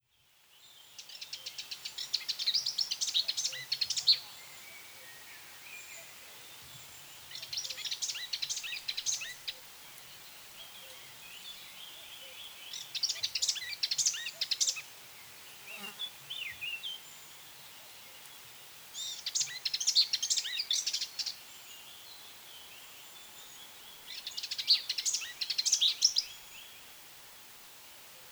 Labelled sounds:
Subalpine Warbler (Sylvia cantillans)
- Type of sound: song
- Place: Villa Passo, TE, Italy
- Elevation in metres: 600
- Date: 2018-04-28 11:30
- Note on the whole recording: Singing among bushes near a little pond, breeding ground. Same bird of XC412779 and XC412778